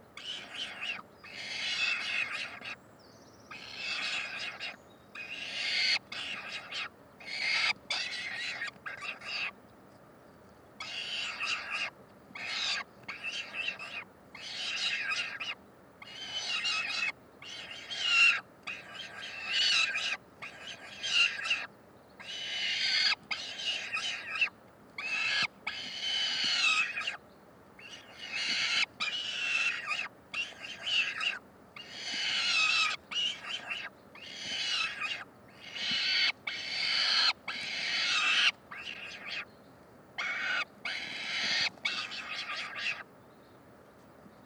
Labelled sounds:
Peregrine Falcon (Falco peregrinus)
- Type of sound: begging call